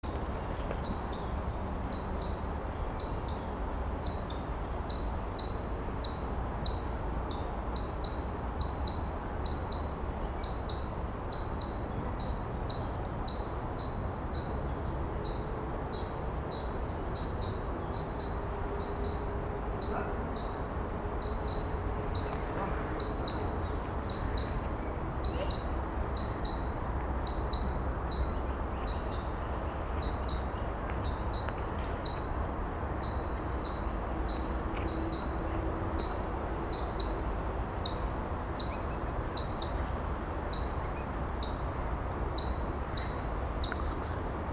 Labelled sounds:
Common Sandpiper (Actitis hypoleucos)
- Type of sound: alarm call
- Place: Cheboksary, Gorod Cheboksary, Chuvashia, Russian Federation
- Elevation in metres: 170
- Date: 2019-06-25 09:00